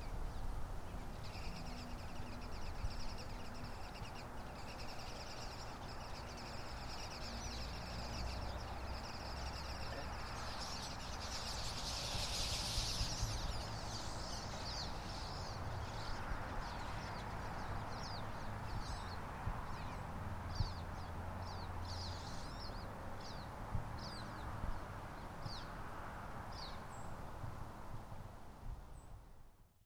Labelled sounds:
Pine Siskin (Spinus pinus)